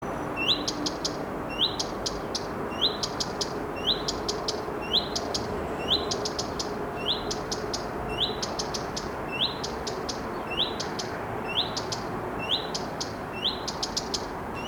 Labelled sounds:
Common Redstart (Phoenicurus phoenicurus)
- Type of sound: alarm call
- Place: Cheboksary, gorod Cheboksary, Республика Чувашская - Чувашия, Russian Federation
- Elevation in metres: 190
- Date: 2014-06-17 12:30